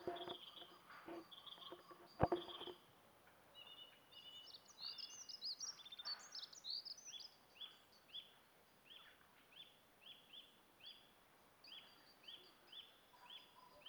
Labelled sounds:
Song Thrush (Turdus philomelos)
- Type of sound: song
- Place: Faumont, Nord, Hauts-de-France, France
- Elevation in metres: 40
- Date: 2020-03-31 19:00